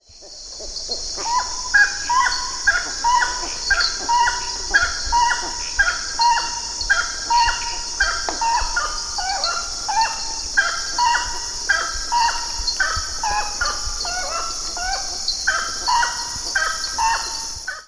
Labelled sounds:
Grey-cowled Wood Rail (Aramides cajaneus)
- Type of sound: call
- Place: Selva Bananito, Limón, Costa Rica
- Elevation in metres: 70
- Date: 2021-10-14 04:46